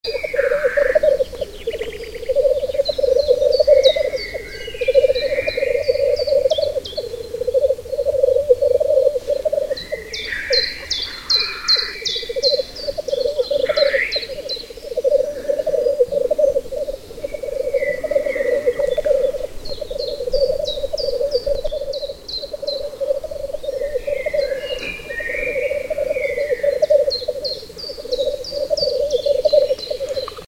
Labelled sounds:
Black Grouse (Lyrurus tetrix)
- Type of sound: song
- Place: Anfo, Provincia di Brescia, Lombardia, Italy
- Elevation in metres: 1600
- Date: 2016-05-08 07:29